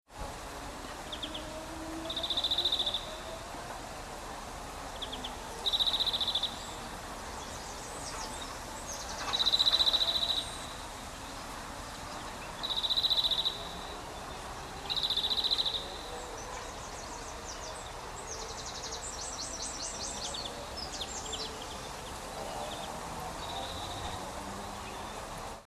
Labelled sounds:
European Greenfinch (Chloris chloris)
- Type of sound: song
- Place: Sítio de Cabanas, São Vicente, Braga, Braga, Portugal
- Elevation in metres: 150
- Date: 2019-05-17 11:09
- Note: Car racing noise